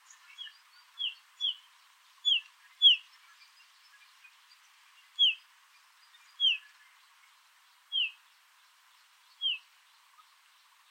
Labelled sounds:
Pied Bush Chat (Saxicola caprata)
- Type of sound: call
- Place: Doi Inthanon National Park, Chiang Mai, Thailand
- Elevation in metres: 1600
- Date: 2015-02-23 10:00